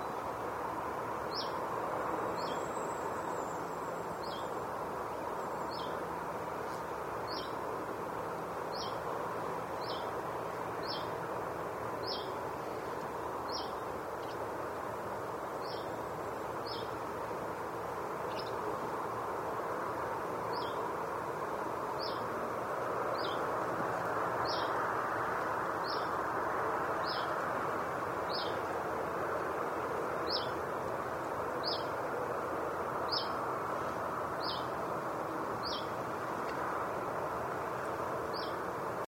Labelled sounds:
Common Chiffchaff (Phylloscopus collybita)